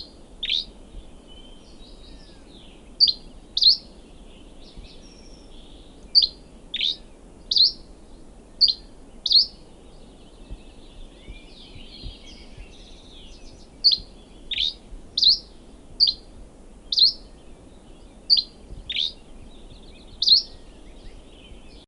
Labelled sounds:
American Dusky Flycatcher (Empidonax oberholseri)
- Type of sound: song